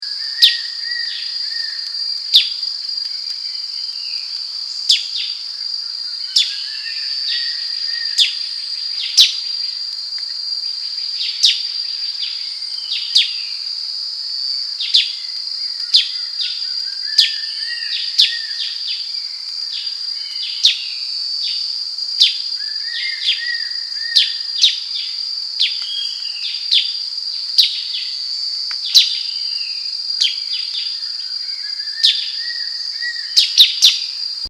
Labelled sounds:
Black-headed Bulbul (Brachypodius melanocephalos)
- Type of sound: song
- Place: Ban Bang Thieo, Khao Nor Chuchi, Krabi, Thailand
- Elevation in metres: 80
- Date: 2002-04-13
- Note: Few birds 20m up in tree in secundary forest